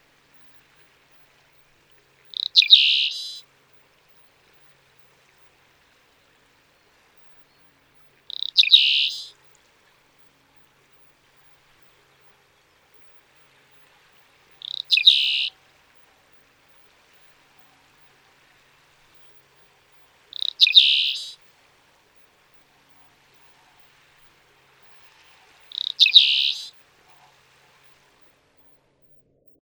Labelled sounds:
Seaside Sparrow (Ammospiza maritima)
- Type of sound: song